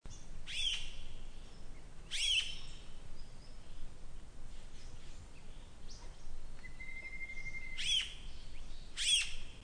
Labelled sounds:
Large Cuckooshrike (Coracina macei)
- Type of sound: call
- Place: Tambon Mae Sao, Amphoe Mae Ai, Chang Wat Chiang Mai, Thailand
- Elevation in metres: 1600
- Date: 2019-01-02 07:30